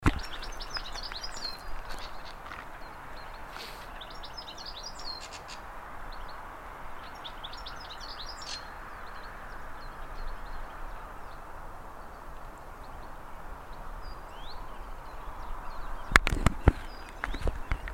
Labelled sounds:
European Goldfinch (Carduelis carduelis)
- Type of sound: song
- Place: Kaltbrunner Riet, Switzerland
- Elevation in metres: 420
- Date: 2017-04-01 08:30